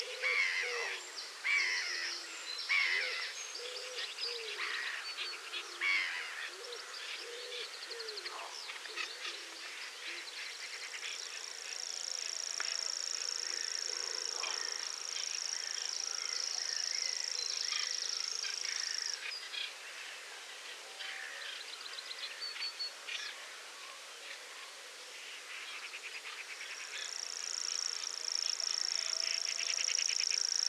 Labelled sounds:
Common Grasshopper Warbler (Locustella naevia)
- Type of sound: song